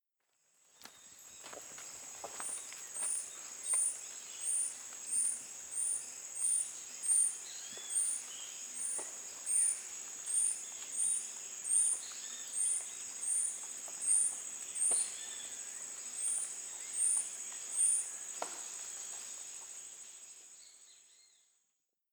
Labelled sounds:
Blue-chinned Sapphire (Chlorestes notata)
- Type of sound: song
- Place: Roura, Beauséjour, French Guiana
- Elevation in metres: 110
- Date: 2020-04-19 18:00